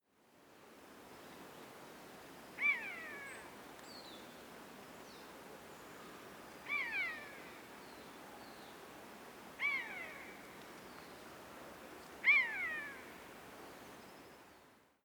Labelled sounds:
Common Buzzard (Buteo buteo)
- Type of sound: flight call
- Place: ROD Browarnik (near Tychy), Tychy, śląskie, Poland
- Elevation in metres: 260
- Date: 2021-02-21 11:25